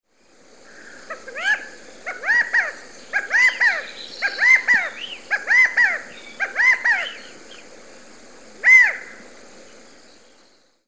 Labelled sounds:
California Quail (Callipepla californica)
- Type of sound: song
- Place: PN Lago Puelo, Chubut, Argentina
- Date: 1998-02-12